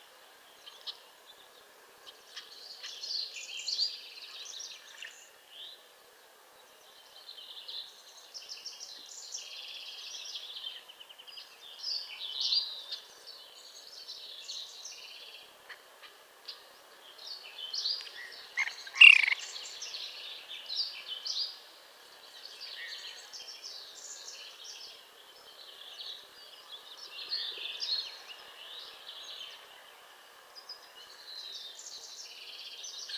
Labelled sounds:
Ash-throated Flycatcher (Myiarchus cinerascens)